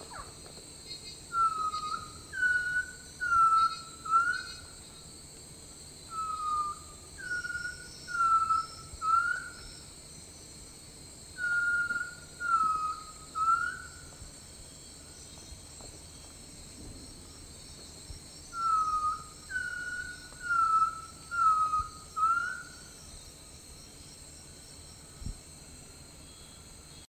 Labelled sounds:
Tawny-faced Quail (Rhynchortyx cinctus)
- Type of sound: song